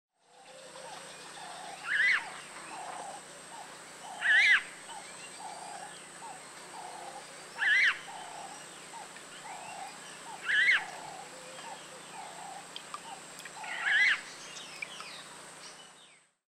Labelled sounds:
Cape Starling (Lamprotornis nitens)
- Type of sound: call